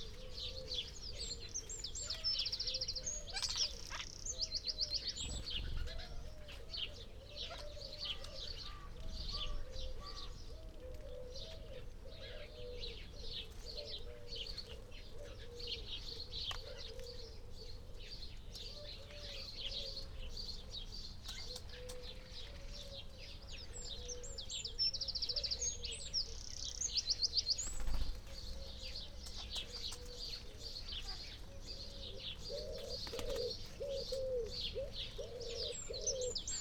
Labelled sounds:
Common Starling (Sturnus vulgaris)
- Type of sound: call